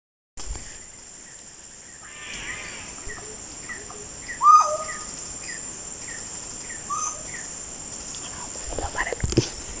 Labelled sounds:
Solitary Cacique (Cacicus solitarius)
- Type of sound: call, song
- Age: adult
- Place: Arrecifales, Cumaribo, Vichada, Colombia
- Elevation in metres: 120
- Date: 2021-03-06 08:00